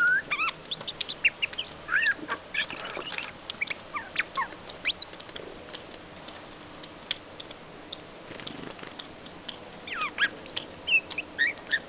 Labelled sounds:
Siberian Jay (Perisoreus infaustus)
- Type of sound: subsong